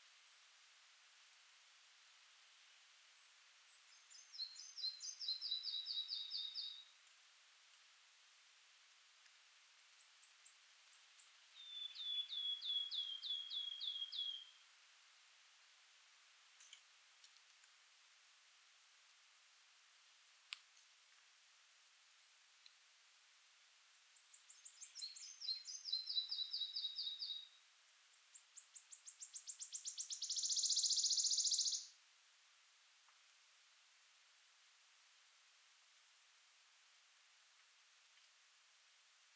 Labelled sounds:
Red-breasted Flycatcher (Ficedula parva)
- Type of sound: song